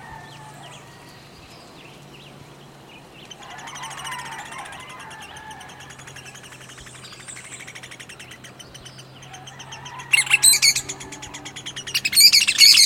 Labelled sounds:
Loggerhead Kingbird (Tyrannus caudifasciatus)
- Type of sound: call, duet, calls, pair duet calls
- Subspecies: taylori
- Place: Hacienda Juanita's, W of Maricao, Puerto Rico
- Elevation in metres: 500
- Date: 2010-04-08 06:30